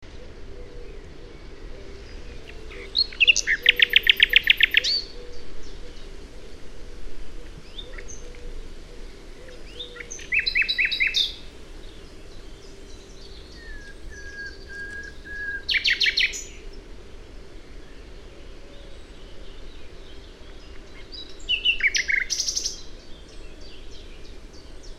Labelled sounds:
Common Nightingale (Luscinia megarhynchos)
- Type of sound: song
- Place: Haute-Goulaine, Loire-Atlantique, Pays de la Loire, France
- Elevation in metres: 10
- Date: 2017-05-01 10:00